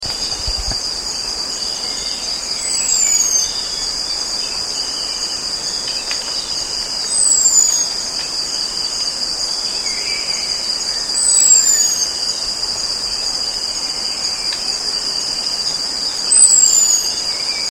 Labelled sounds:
Blue-breasted Blue Flycatcher (Cyornis herioti)
- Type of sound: call
- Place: Hamut Camp #2, Baliuag, Sierra Madre Mountains, Luzon, Philippines
- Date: 2009-05-13 07:00
- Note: male seen